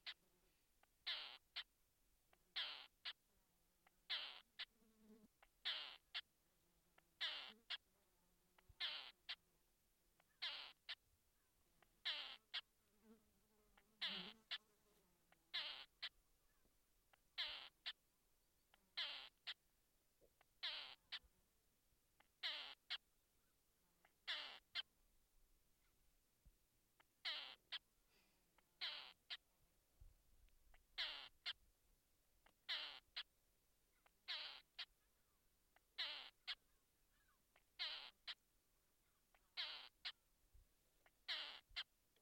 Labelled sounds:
European Storm Petrel (Hydrobates pelagicus)